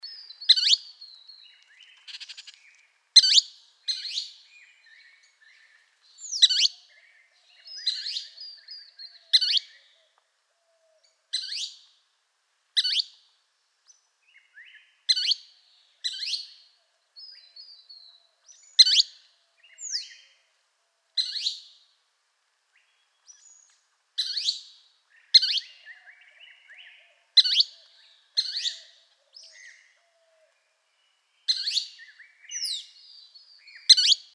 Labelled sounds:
Rose-throated Becard (Pachyramphus aglaiae)
- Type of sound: call
- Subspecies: albiventris
- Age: juvenile
- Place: Minas Nuevas, Álamos, Sonora, Mexico
- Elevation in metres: 400
- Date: 2018-07-26 08:56
- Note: calls of presumed juveniles from inside the nest, best at 0:17, other calls with loud Thick-billed Kingbird on top; a few adult calls, e.g., after 0:19 and 0:32; Arroyo Aguamarina